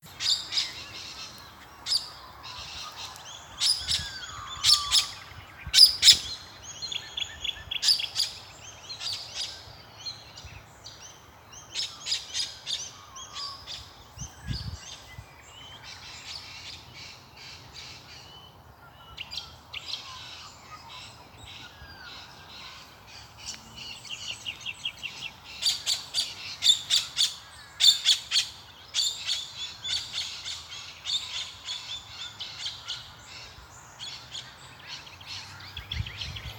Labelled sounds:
Australian King Parrot (Alisterus scapularis)
- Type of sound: call
- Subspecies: scapularis
- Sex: female, male
- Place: Aspley, Brisbane City, Queensland, Australia
- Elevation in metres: 30
- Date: 2020-07-26 08:23
- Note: pair perched in tree near to a perched Grey Goshawk; male calls while circling and then flying off out of range; female then (0:25) takes off and calls while flying out of range